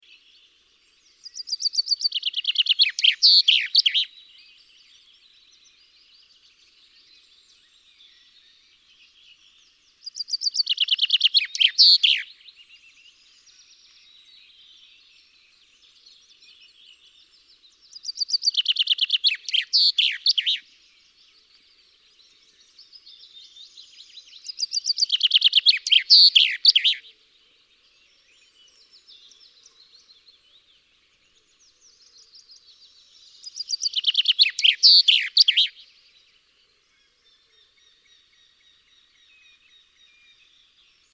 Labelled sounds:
Common Chaffinch (Fringilla coelebs)
- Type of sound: song
- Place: Ransberg, Tibro, Västergötland, Sweden
- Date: 2007-05-12